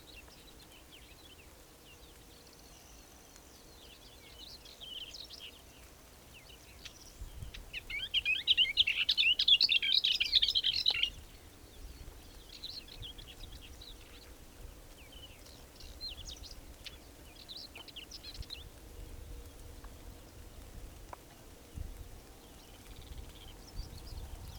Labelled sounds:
Booted Warbler (Iduna caligata)
- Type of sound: song